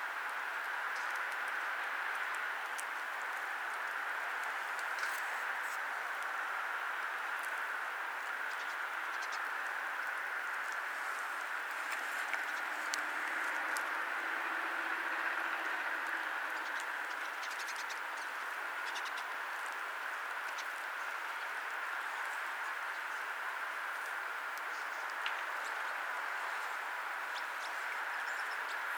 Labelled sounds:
Red Crossbill (Loxia curvirostra)
- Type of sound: call